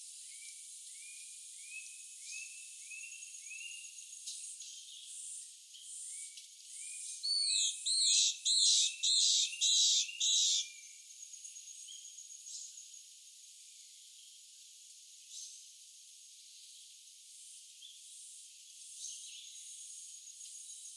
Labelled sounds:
Scaled Antbird (Drymophila squamata)
- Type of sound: song